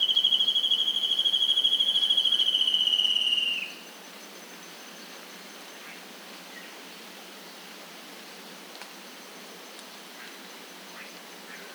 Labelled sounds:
Spot-backed Antshrike (Hypoedaleus guttatus)
- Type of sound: song